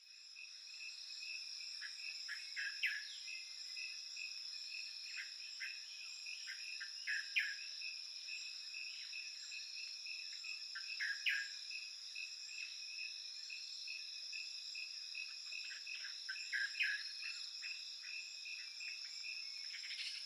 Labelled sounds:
White-bearded Greenbul (Criniger ndussumensis)
- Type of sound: song
- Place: Forêt d'Ebogo, Nyong-et-So, Cameroon
- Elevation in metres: 650
- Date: 2015-10-18 06:30
- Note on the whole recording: Two birds together (presumably a pair), at least one singing in mid-storey at edge of forest at dawn, also soft calls heard (0:41). Same bird(s) as XC285400